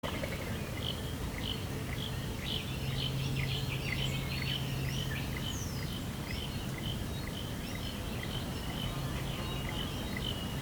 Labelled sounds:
Grey Cuckooshrike (Ceblepyris caesius)
- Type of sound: call
- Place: Dududu (near Emahlathini), Ugu District Municipality, KwaZulu-Natal, South Africa
- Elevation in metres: 240
- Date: 2023-12-21 07:00